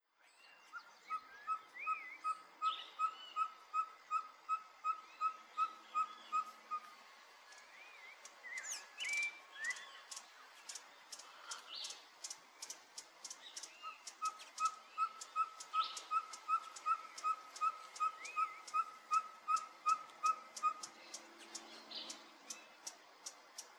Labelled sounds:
Ferruginous Pygmy Owl (Glaucidium brasilianum)
- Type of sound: song
- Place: Santa Ana, Provincia de San José (United World College Costa Rica), Costa Rica
- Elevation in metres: 900
- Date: 2013-04-13 08:00